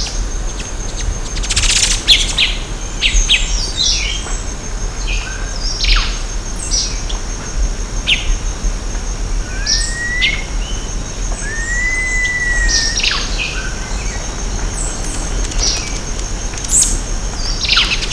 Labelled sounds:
Barred Puffbird (Nystalus radiatus)
- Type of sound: call